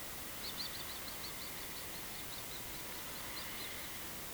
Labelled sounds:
Common Kestrel (Falco tinnunculus)
- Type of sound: call, flight call, nocturnal flight call
- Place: Arrondissement de Saumur (near Antoigné), Maine-et-Loire, Pays de la Loire, France
- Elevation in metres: 50
- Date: 2023-09-14 21:26
- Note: Identity unknown